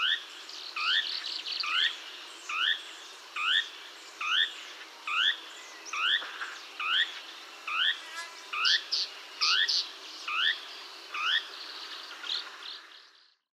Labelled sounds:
Dusky Tapaculo (Scytalopus fuscus)